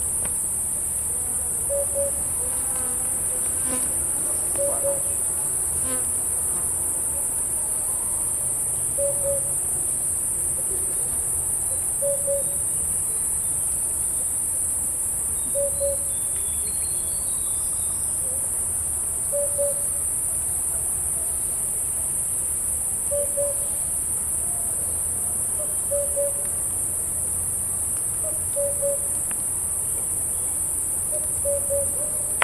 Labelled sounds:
Sunda Cuckoo (Cuculus lepidus)
- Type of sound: call
- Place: Cangar-Batu-East Java, Indonesia
- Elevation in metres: 1650
- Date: 2016-08-30 12:00